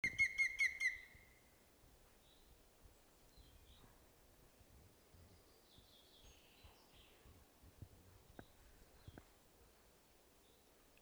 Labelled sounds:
Grey-headed Woodpecker (Picus canus)
- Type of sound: song
- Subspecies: canus
- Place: Buda Hills, Budapest, Hungary
- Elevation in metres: 450
- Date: 2019-03-28 11:30
- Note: Short and fast burst of territorial whistling song. Recording not edited in any way